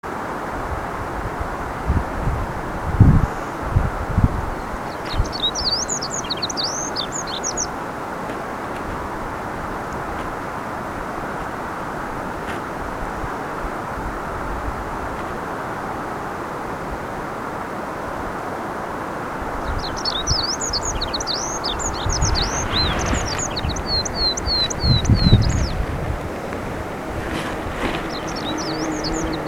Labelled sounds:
Olive-backed Pipit (Anthus hodgsoni)
- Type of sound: song
- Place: Momskiy Natsional'nyy Ulus, Sakha Republic, Russian Federation
- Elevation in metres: 480
- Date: 2021-06-22 10:00